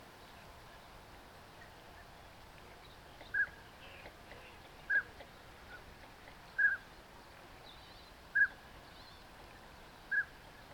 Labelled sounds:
Northern Pintail (Anas acuta)
- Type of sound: call
- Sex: female, male
- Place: Arrondissement de Fontenay-le-Comte (near Lairoux), Vendée, Pays de la Loire, France
- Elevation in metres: 0
- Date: 2022-02-25 11:00